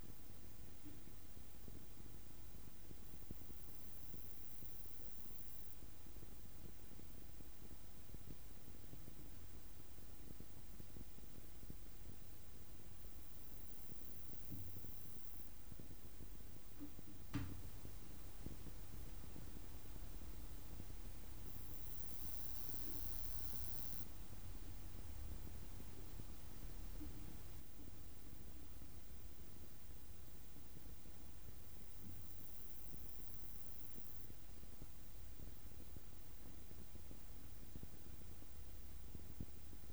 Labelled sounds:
Whitish Meadow Katydid (Conocephalus albescens)
- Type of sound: calling song